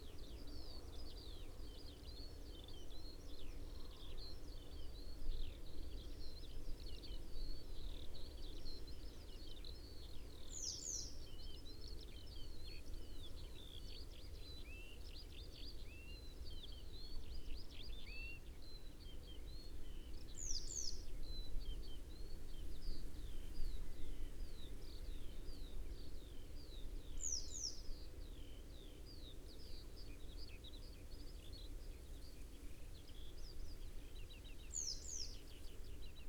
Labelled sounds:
Western Yellow Wagtail (Motacilla flava)